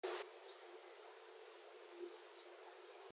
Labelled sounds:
Eurasian Wren (Troglodytes troglodytes)
- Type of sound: call
- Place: Augsburg, Siebenbrunn-Süd north, Germany
- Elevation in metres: 500
- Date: 2017-10-13 10:30